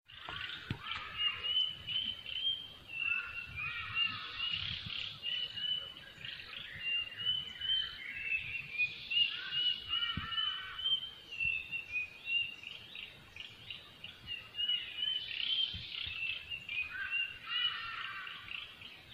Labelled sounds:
White-starred Robin (Pogonocichla stellata)
- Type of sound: call, song
- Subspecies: guttifer
- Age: adult
- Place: Loitokitok forest community, Kajiado County, Kenya
- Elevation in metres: 1900
- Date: 2021-12-05 8:22
- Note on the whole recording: two call types from individuals responding to each other